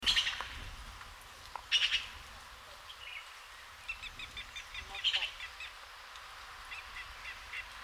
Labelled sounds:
Red-billed Blue Magpie (Urocissa erythroryncha)
- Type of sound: call
- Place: Kaladhungi, Nainital, Uttarakhand, India
- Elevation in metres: 420
- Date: 2016-04-06 09:30